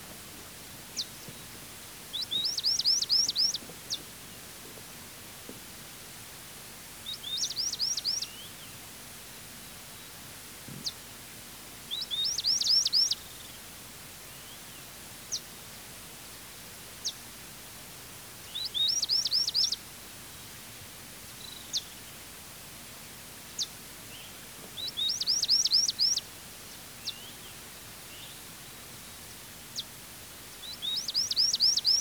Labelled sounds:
Plumbeous Sierra Finch (Geospizopsis unicolor)
- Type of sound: song